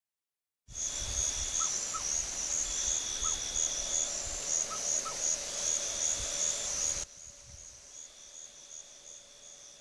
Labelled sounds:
Nubian Nightjar (Caprimulgus nubicus)
- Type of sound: song
- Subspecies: tamaricis
- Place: Tamar, Karak, Israel
- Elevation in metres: -370
- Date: 2013-04-02 20:00